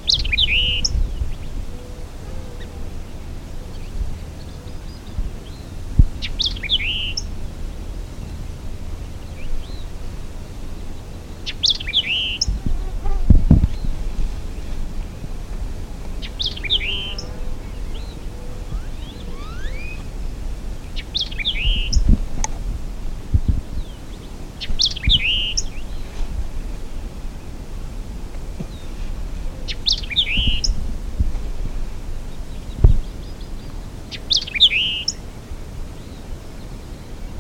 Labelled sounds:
White-eyed Vireo (Vireo griseus)
- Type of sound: song